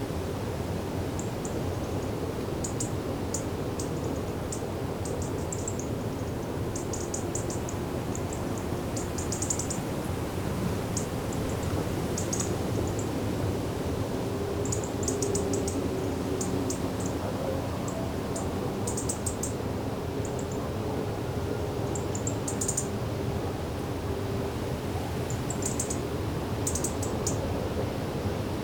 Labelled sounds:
European Robin (Erithacus rubecula)
- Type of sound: alarm call